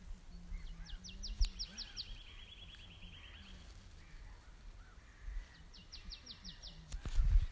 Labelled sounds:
Marsh Tit (Poecile palustris)
- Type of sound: song
- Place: Forest, Poland
- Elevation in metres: 128
- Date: 2022-03-19 12:00
- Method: in the hand
- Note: There are few birds on the recording. It was near like in the forest, and there was a bit of meadow near